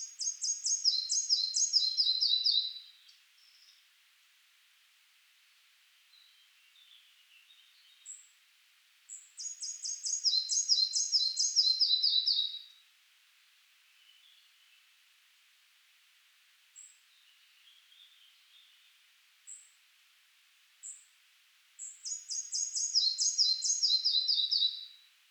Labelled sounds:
Red-breasted Flycatcher (Ficedula parva)
- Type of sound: song